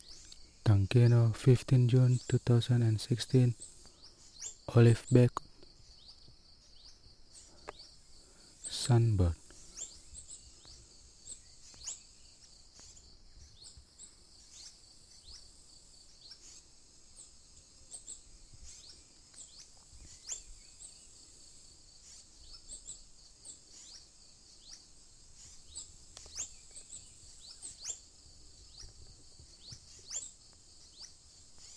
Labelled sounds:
Olive-backed Sunbird (Cinnyris jugularis)
- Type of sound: call